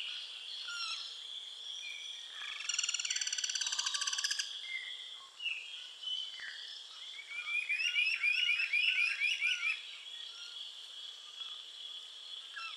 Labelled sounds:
Guira Cuckoo (Guira guira)